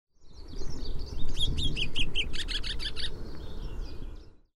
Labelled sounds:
Great Rosefinch (Carpodacus rubicilla)
- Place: Stepantsminda - south east side, Georgia
- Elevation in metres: 1800
- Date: 2022-05-13 10:00